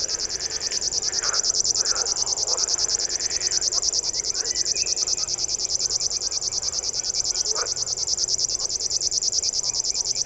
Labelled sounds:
River Warbler (Locustella fluviatilis)